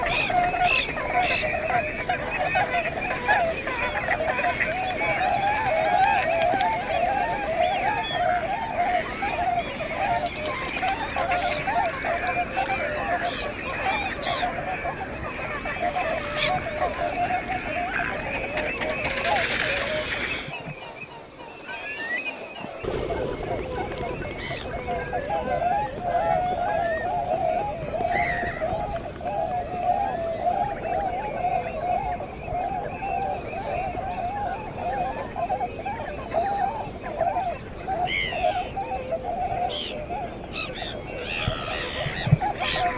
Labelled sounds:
Tundra Swan (Cygnus columbianus)
- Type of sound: alarm call
- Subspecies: bewickii
- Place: Arrondissement de Bar-sur-Aube (near Radonvilliers), Aube, Grand Est, France
- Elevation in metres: 140
- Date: 2022-01-01 08:00